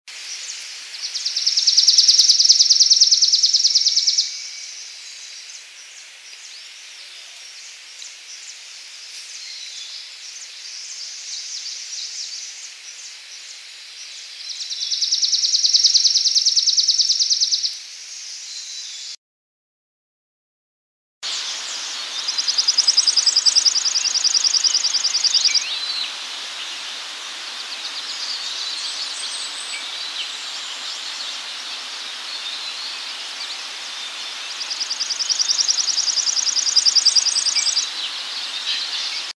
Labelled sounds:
Emei Leaf Warbler (Phylloscopus emeiensis)
- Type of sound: song
- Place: Foping Nature Reserve, Qinling Mountains, Shaanxi, China
- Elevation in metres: 1500
- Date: 2009-04-15
- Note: Two different cuts